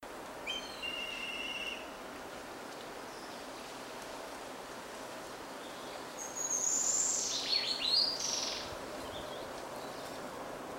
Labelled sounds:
Yellow-billed Kite (Milvus aegyptius)
- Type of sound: call
- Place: Monteforte, Lembá, Sao Tome
- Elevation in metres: 40
- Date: 2016-08-04 15:30